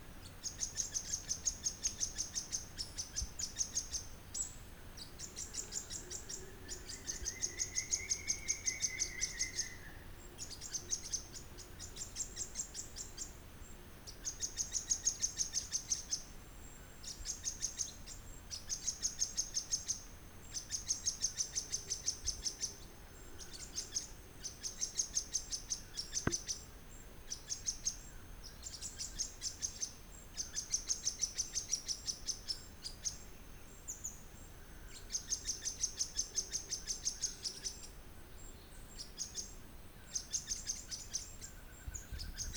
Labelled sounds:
Checker-throated Stipplethroat (Epinecrophylla fulviventris)
- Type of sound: song